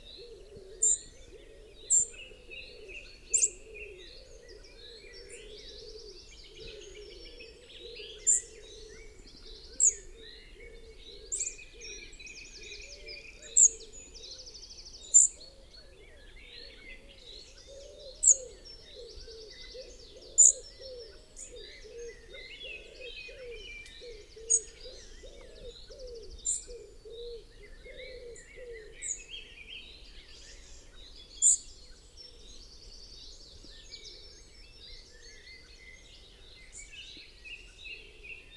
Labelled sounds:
Spotted Flycatcher (Muscicapa striata)